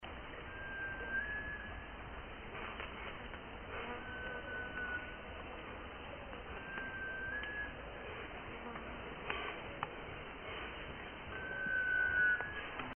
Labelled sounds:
Sunbittern (Eurypyga helias)
- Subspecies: helias
- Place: Finca San Jorge, Morelia/Caquetá, Colombia
- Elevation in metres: 240
- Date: 2021-03-07 11:30